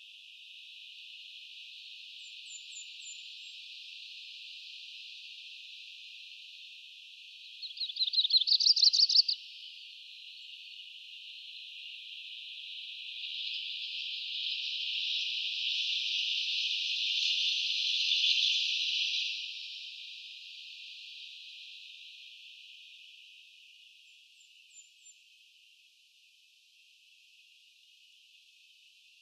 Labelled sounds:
Audubon's Warbler (Setophaga auduboni)
- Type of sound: song